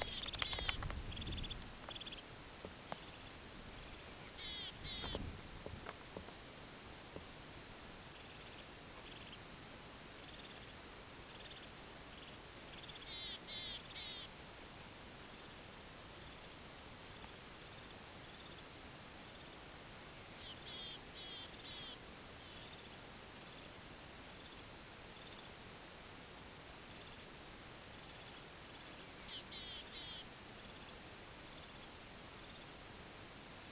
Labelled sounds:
Willow Tit (Poecile montanus)
- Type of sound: call